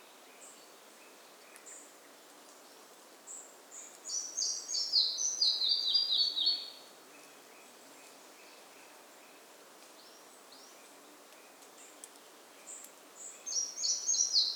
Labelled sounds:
Red-breasted Flycatcher (Ficedula parva)
- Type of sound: song